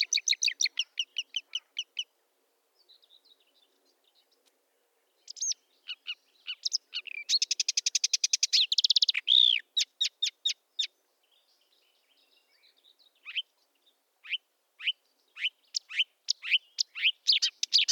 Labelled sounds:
Marsh Warbler (Acrocephalus palustris)
- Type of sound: song